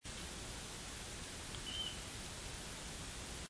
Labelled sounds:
European Golden Plover (Pluvialis apricaria)
- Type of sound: nocturnal flight call
- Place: Blebocraigs, Fife, Scotland, United Kingdom
- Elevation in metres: 130
- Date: 2022-03-11 00:24
- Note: Recording on an AudioMoth. A single note, not repeated. Sounds like a wader, to me?